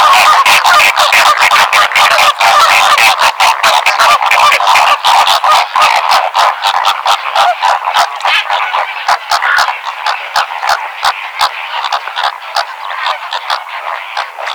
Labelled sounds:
Greater Flamingo (Phoenicopterus roseus)